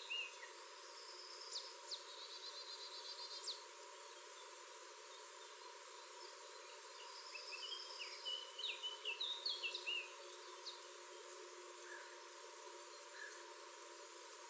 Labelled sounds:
Eurasian Blackcap (Sylvia atricapilla)
- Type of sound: song